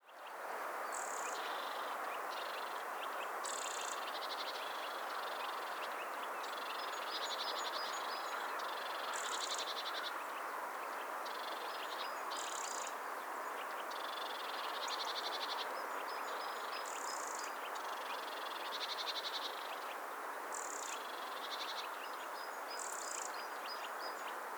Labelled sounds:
Great Tit (Parus major)
- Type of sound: call
- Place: Ardetzenberg, Feldkirch, Vorarlberg, Austria
- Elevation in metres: 550
- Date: 2022-01-22 14:30